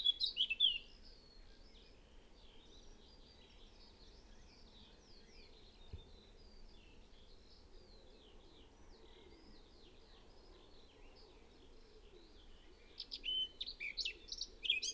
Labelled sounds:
Eurasian Blackcap (Sylvia atricapilla)
- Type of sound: song